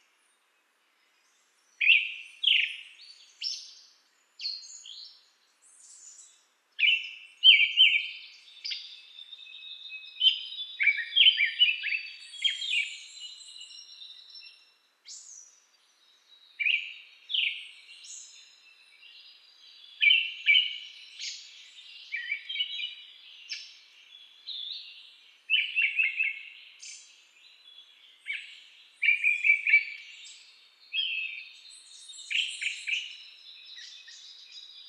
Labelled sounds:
Black Thrush (Turdus infuscatus)
- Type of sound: song